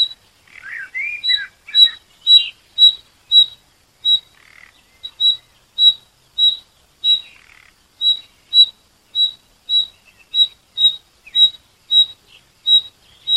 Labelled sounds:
Common Nightingale (Luscinia megarhynchos)
- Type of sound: call